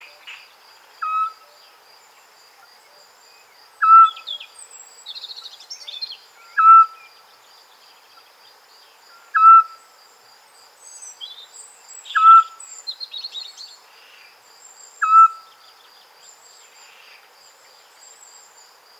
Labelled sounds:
Eurasian Scops Owl (Otus scops)
- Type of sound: song
- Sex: male
- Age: adult
- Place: Córdoba, Córdoba, Andalucía, Spain
- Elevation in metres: 130
- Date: 2018-05-05
- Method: in the hand
- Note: Macho emitiendo algunas notas de canto durante el día. Hábitat consistente principalmente en un tarajal mezclado con juncos, antaño había bosque de ribera pero la mayoría de árboles están muertos. Más allá hay sobre todo pinos y alguna encina